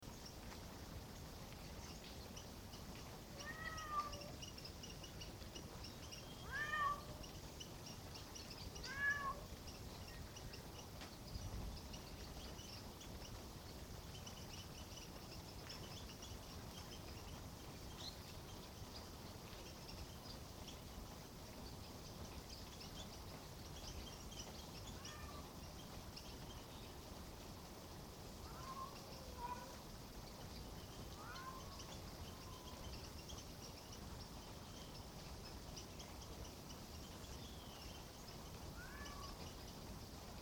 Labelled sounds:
Black-chinned Yuhina (Yuhina nigrimenta)
- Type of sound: call
- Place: Pemayangtse, West Sikkim, Sikkim, India
- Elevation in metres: 2000
- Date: 2016-01-23 07:11
- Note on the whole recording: A domestic cat meows in the background